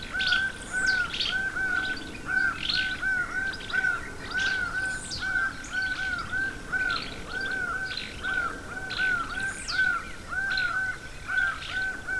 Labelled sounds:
Laughing Falcon (Herpetotheres cachinnans)